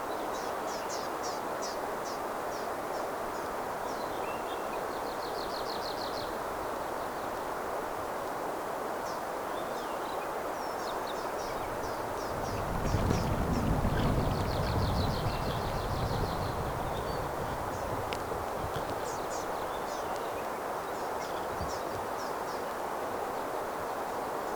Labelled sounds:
Arctic Warbler (Phylloscopus borealis)
- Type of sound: song